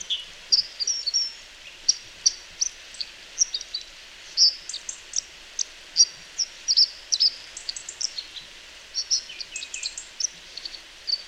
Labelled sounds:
White-throated Dipper (Cinclus cinclus)
- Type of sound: song